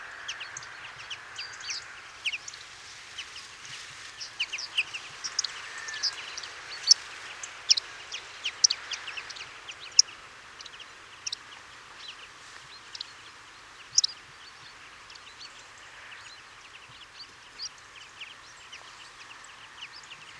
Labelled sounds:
Yellowhammer (Emberiza citrinella)
- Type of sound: flight call
- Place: Héliport CROSS Gris Nez (near Audinghen), Pas-de-Calais, Hauts-de-France, France
- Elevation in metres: 50
- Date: 2022-10-30 09:00